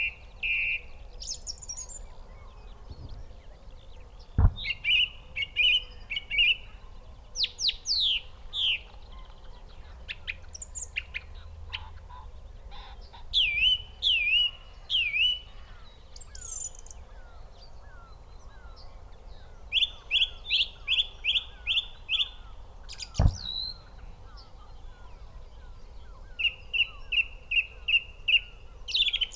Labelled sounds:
Song Thrush (Turdus philomelos)
- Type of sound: song